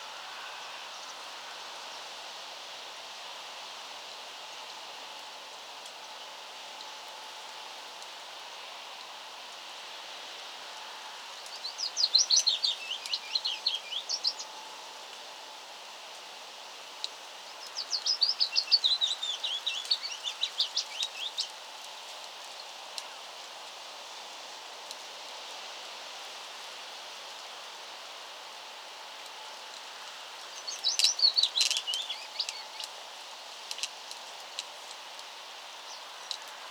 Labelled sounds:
Willow Warbler (Phylloscopus trochilus)
- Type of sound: song